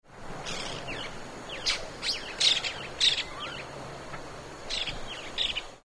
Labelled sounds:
Boat-billed Flycatcher (Megarynchus pitangua)
- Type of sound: call
- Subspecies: mexicanus
- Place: Motagua Valley, Guatemala
- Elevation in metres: 300
- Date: 2011-01-11 07:00
- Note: Dry tropical forest along river bottom. Filtered below 400 Hz